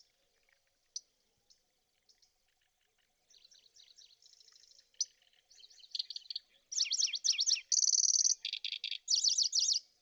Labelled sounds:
Pallas's Grasshopper Warbler (Helopsaltes certhiola)
- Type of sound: song